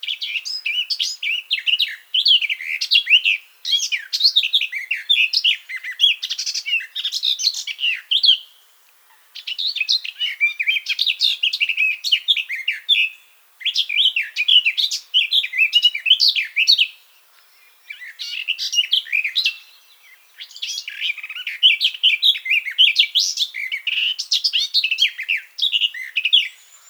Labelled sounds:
Garden Warbler (Sylvia borin)
- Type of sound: song